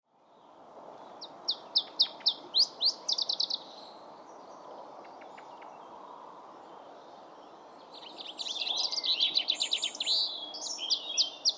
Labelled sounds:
Iberian Chiffchaff (Phylloscopus ibericus)
- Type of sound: song
- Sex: male
- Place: Vao dos Bois, A Pereira, Santa Comba, Galicia, Spain
- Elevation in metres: 300
- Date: 2022-03-19 13:00
- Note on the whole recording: Practicing the song